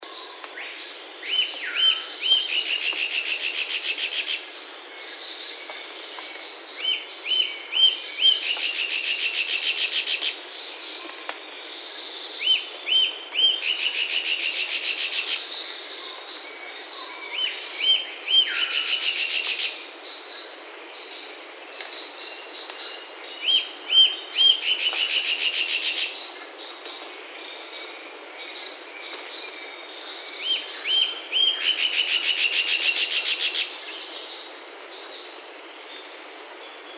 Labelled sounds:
Pearly Antshrike (Megastictus margaritatus)
- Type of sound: song
- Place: Pousada Rio Roosevelt, AM, Brazil
- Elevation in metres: 110
- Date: 2008-10-31 08:41